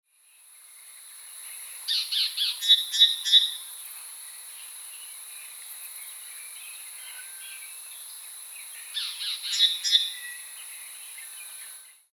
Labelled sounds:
Rwenzori Apalis (Oreolais ruwenzorii)
- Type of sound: call
- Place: Mubwindi trail, Ruhija, Bwindi Impenetrable Forest, Uganda
- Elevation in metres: 2200
- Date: 2015-02-27 08:20